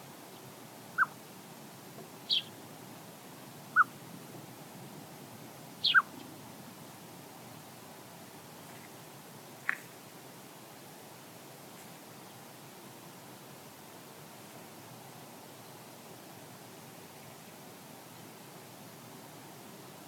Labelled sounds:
Eurasian Tree Sparrow (Passer montanus)
- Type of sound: call